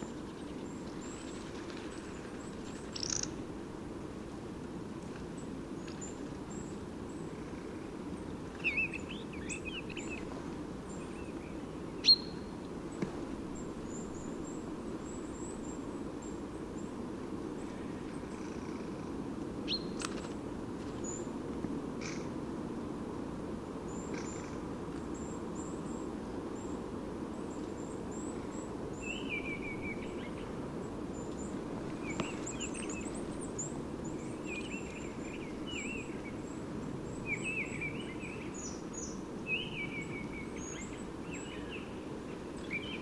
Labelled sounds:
Mistle Thrush (Turdus viscivorus)